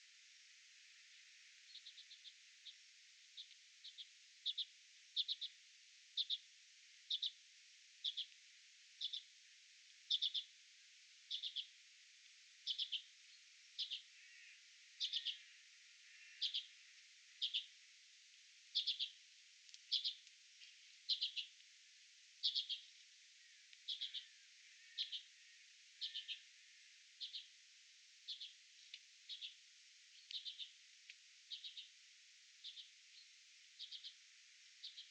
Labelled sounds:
Common Redpoll (Acanthis flammea)
- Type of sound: flight call
- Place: Albussac, Corrèze, Nouvelle-Aquitaine, France
- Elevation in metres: 500
- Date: 2023-12-19 11:22